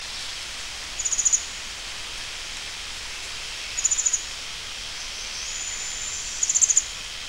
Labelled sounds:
Ferruginous Pygmy Owl (Glaucidium brasilianum)
- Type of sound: call
- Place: Sabana de Piedra - Santa Maria road, Monagas, Venezuela
- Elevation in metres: 800
- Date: 2003-08-01 08:30
- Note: ID certainty 100%. (Archiv. tape 174 side B track 27 seq. A)